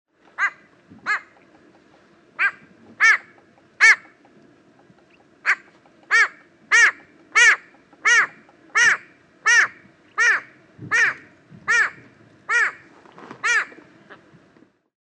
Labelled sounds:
White-bellied Go-away-bird (Crinifer leucogaster)
- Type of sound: call
- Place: Awash National Park, Ethiopia
- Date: 2015-12-04 10:30